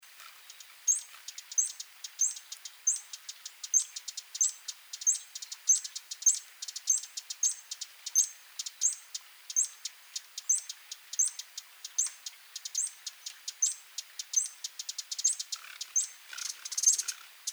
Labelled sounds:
Broad-billed Hummingbird (Cynanthus latirostris)
- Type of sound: call
- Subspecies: magicus
- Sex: female
- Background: House Finch (Haemorhous mexicanus)
- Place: Portal, Arizona, United States
- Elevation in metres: 1400
- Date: 2010-12-22 10:50
- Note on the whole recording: Listening to this recording in 2013, I am fascinated by the sound after 0:15 for about four seconds. It sounds like a sound I have just heard recently that seemed to be part of a display by a male, given in flight, and perhaps a structural sound. This recording was annotated as being a perched "female" (at least female-plumaged; usually young males have started to moult at this point; my field notes also refer to a female); the species is very rare here in December, so I don't think there were any others around. Or both sexes give it, and it is vocal, or this bird hovered a bit and I didn't notice, or . . . . Perhaps it is the Blue-throated Hummingbird in this recording, but if so then I have something more to learn about them. Later: after processing XC132920 with a similar sound (primarily involving Broad-tailed Hummingbird and not clearly either of these species) I am now wondering if it is something like the wingbeats of a Gambel's Quail in a short flight; in other words, I am still puzzled, but less intrigued